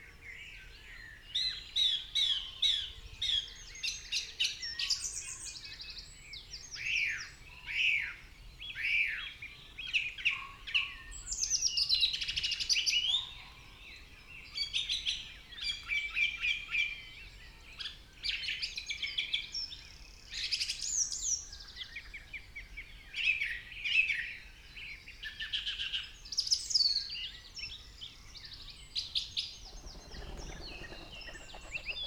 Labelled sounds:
Song Thrush (Turdus philomelos)
- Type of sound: song